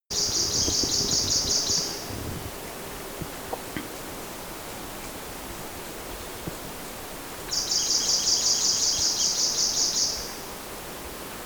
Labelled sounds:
Chapin's Apalis (Apalis chapini)
- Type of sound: song
- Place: Nyamigado camp (and day trips from here), Mafwemiro forest, Mpwapwa, Dodoma Region, Tanzania
- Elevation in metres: 2020
- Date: 2019-06-14 15:43